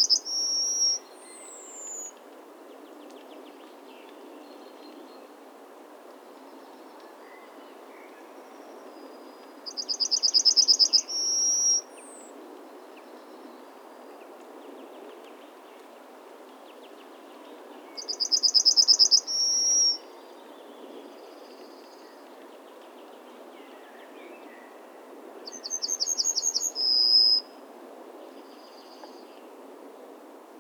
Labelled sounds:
Yellowhammer (Emberiza citrinella)
- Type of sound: song